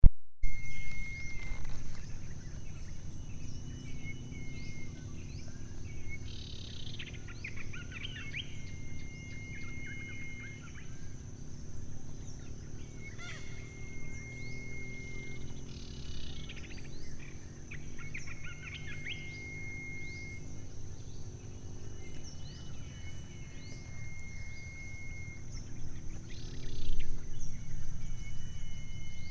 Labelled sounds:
Common Iora (Aegithina tiphia)
- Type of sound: song
- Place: Ko Phra Thong Island Nature Resort, Thailand
- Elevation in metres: 10
- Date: 2016-02-18 07:44
- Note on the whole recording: Drawn out whistles emanating from grassy savannah near fork in road leading to resort grounds